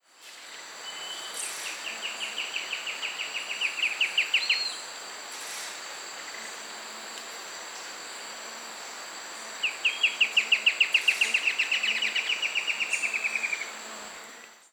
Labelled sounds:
Moustached Antwren (Myrmotherula ignota)
- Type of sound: song
- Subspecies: obscura
- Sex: female, male
- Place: Arutam community, Ecuador
- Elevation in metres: 950
- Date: 2015-02-13 11:00
- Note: Sennheiser ME66 + K6 + FEL 3.5 MX + Sony PCM-M10; low-cut filter (1000Hz, 6 dB) and fade in/out with Audacity